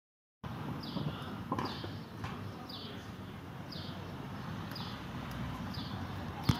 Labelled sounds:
Italian Sparrow (Passer italiae)
- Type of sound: song
- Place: Pisa (Via S. Maria), Provincia di Pisa, Toscana, Italy
- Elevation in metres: 10
- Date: 2022-05-26 16:00